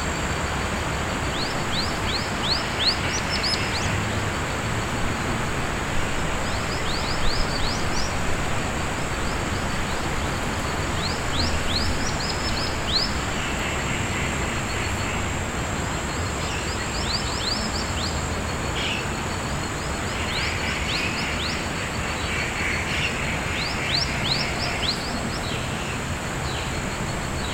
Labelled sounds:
Scarlet Minivet (Pericrocotus speciosus)
- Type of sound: call